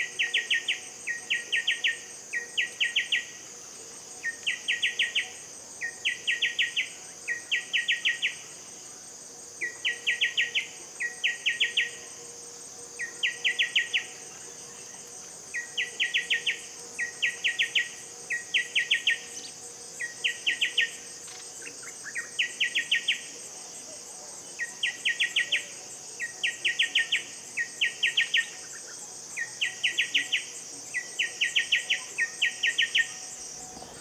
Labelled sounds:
Pin-striped Tit-Babbler (Mixornis gularis)
- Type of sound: song